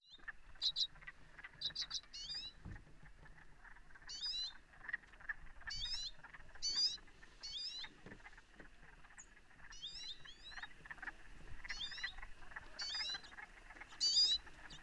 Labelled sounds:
Common Redpoll (Acanthis flammea)
- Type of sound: call, flight call, song
- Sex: male, uncertain
- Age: adult
- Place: "the Fen", near Churchill Northern Studies Centre, Manitoba, Canada
- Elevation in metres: 30
- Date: 2010-06-02 18:17
- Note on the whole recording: Small flock of about a dozen birds moving along shrubs on tundra; flew off at end of recording